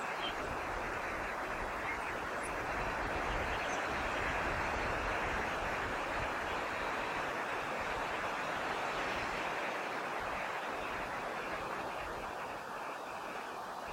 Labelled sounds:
Semicollared Flycatcher (Ficedula semitorquata)
- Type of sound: song